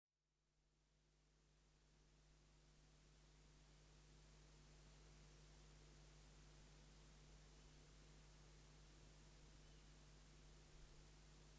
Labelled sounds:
Eurasian Oystercatcher (Haematopus ostralegus)
- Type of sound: nocturnal flight call
- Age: adult
- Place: Rùm, Highland Council, Scotland, United Kingdom
- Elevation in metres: 10
- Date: 2021-05-07 03:21